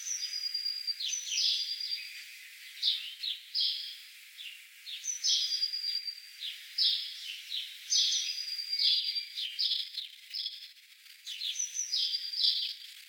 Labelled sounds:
Eurasian Blue Tit (Cyanistes caeruleus)
- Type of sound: song